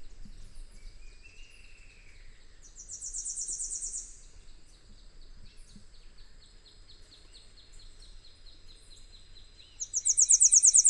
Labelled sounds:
Temminck's Seedeater (Sporophila falcirostris)
- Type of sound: song